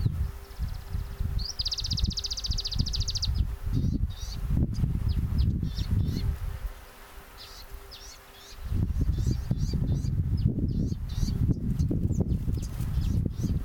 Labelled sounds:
Dusky Sunbird (Cinnyris fuscus)
- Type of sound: call